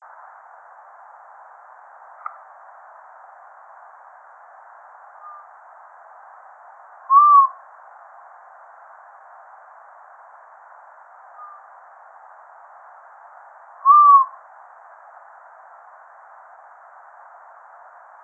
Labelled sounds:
Mindoro Scops Owl (Otus mindorensis)
- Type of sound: call, song
- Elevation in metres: 1200
- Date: 2017-05-14 11:00